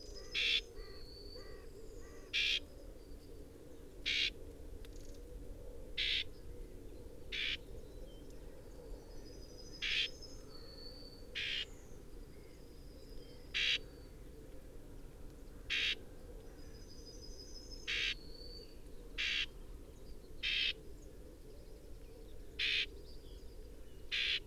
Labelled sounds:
Common Whitethroat (Curruca communis)
- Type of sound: call